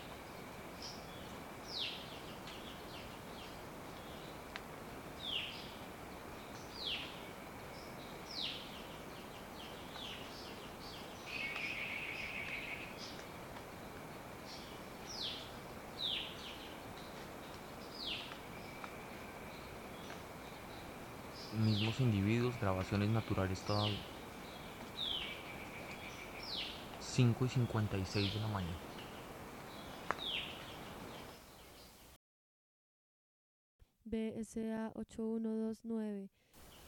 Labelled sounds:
White-capped Tanager (Sericossypha albocristata)